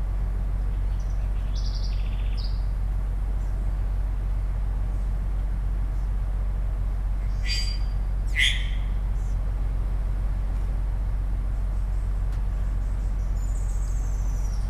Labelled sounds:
Three-wattled Bellbird (Procnias tricarunculatus)
- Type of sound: song